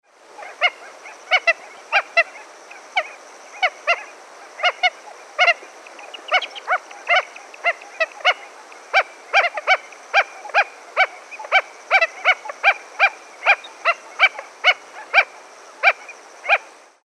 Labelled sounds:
Black-necked Stilt (Himantopus mexicanus)
- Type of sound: call
- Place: Campo Maria, Hayes, Paraguay
- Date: 2001-05-26